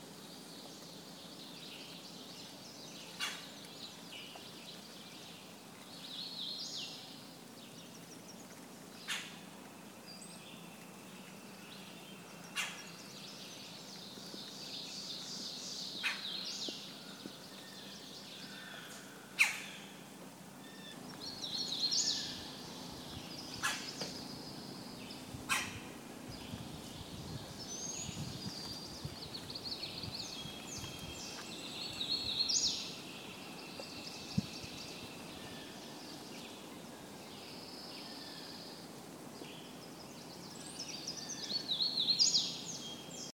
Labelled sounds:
Red-bellied Woodpecker (Melanerpes carolinus)
- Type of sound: song